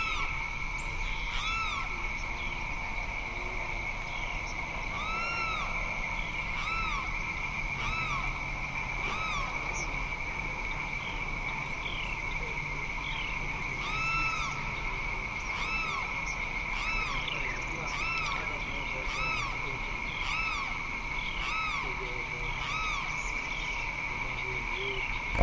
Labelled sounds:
Limpkin (Aramus guarauna)
- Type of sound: call
- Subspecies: pictus
- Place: Lake Gantt, Covington County, Alabama, United States
- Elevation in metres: 60
- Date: 2017-05-14 19:30